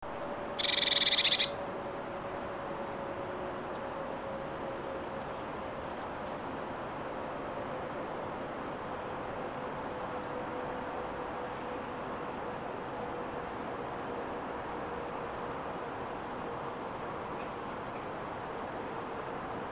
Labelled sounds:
Eurasian Blue Tit (Cyanistes caeruleus)
- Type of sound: call
- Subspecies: obscurus
- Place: Colindale, London, United Kingdom
- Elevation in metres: 48
- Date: 2008-12-07 08:30